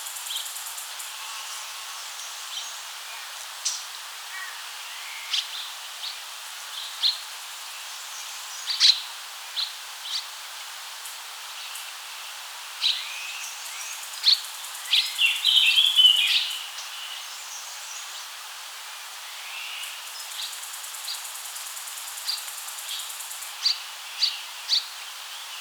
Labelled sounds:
Red-rumped Swallow (Cecropis daurica)